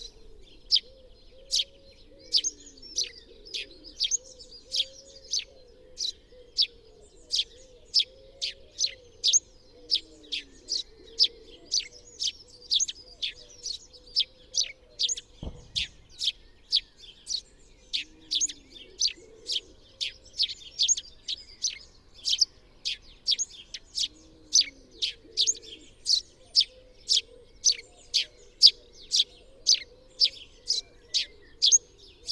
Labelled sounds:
Eurasian Tree Sparrow (Passer montanus)
- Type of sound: song
- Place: Ryedale District (near Helperthorpe), North Yorkshire, England, United Kingdom
- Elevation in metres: 80
- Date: 2016-04-25 05:43